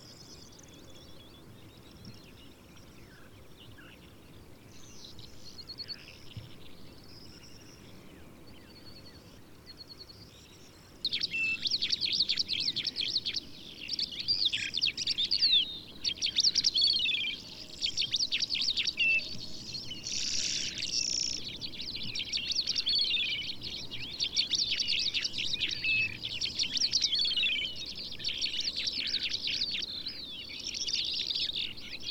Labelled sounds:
Mediterranean Short-toed Lark (Alaudala rufescens)